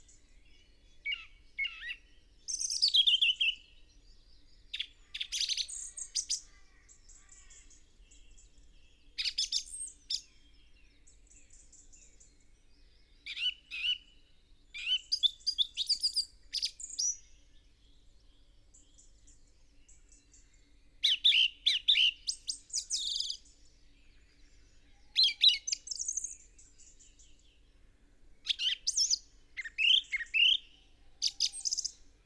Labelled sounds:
Song Thrush (Turdus philomelos)
- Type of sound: song